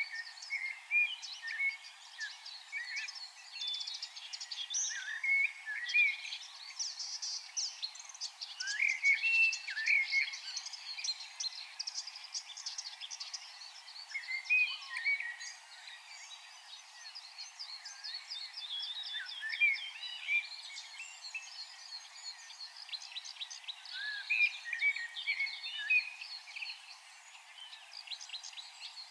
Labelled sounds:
Common Blackbird (Turdus merula)
- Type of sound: song